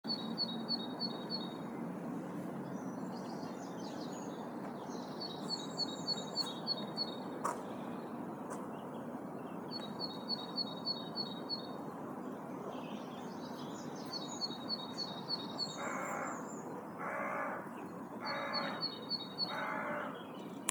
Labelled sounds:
Great Tit (Parus major)
- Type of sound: song
- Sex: male
- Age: adult
- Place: Great Britain (near Wembley), Greater London, England, United Kingdom
- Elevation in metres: 50
- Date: 2021-04-13 05:30